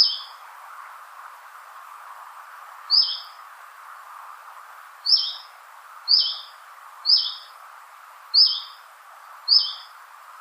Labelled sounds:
Common Chiffchaff (Phylloscopus collybita)
- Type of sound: call